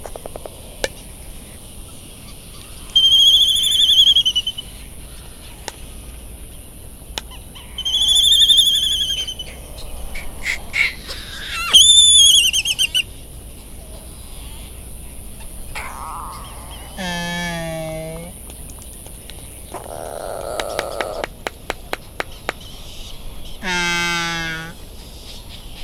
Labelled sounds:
Bonin Petrel (Pterodroma hypoleuca)